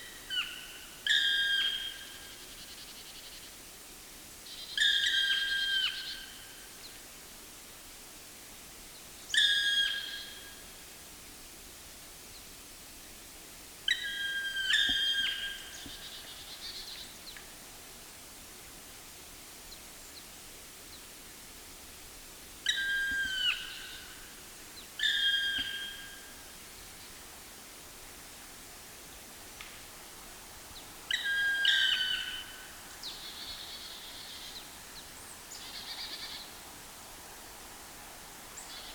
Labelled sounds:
Black Woodpecker (Dryocopus martius)